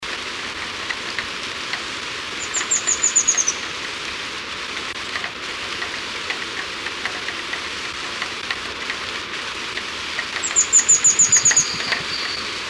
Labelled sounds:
Ash-browed Spinetail (Cranioleuca curtata)
- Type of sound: song
- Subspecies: cisandina
- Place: Napo: Cascada San Rafael ('Coca Falls'), Ecuador
- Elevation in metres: 1350
- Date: 1993-10-10 07:00